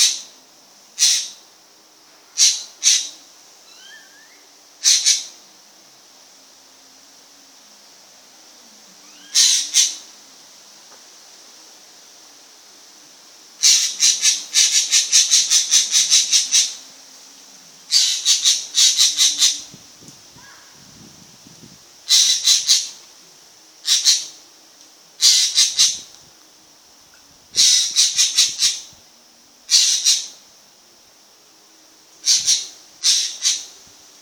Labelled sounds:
Bushy-crested Jay (Cyanocorax melanocyaneus)